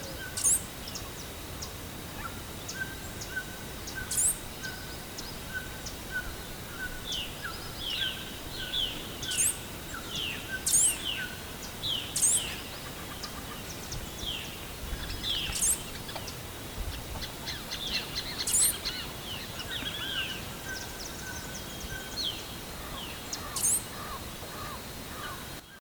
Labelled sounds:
Swallow Tanager (Tersina viridis)
- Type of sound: song